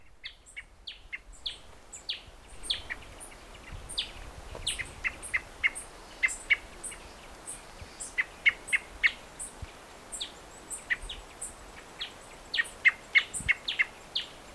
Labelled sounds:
Common Bush Tanager (Chlorospingus flavopectus)
- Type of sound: call
- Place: Antenna Road, Oxapampa, Pasco dept., Peru
- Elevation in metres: 2400
- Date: 2012-06-21 17:30